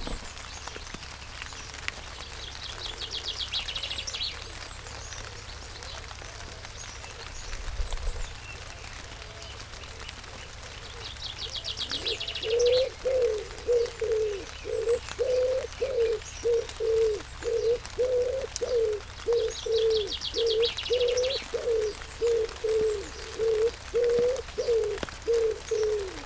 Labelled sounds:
Common Chaffinch (Fringilla coelebs)